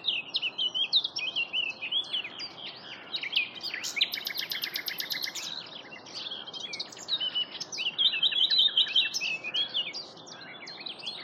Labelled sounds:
Common Nightingale (Luscinia megarhynchos)
- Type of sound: song